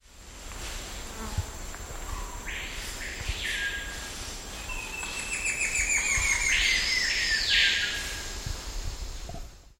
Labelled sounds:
Buff-throated Woodcreeper (Xiphorhynchus guttatus)
- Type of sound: song
- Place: Rio Grande forest reserve, Bolívar, Venezuela
- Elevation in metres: 160
- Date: 2015-02-06 00:00